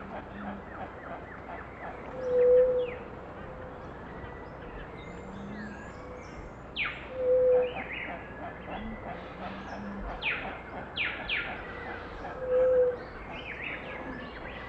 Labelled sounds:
Grey-fronted Dove (Leptotila rufaxilla)
- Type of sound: song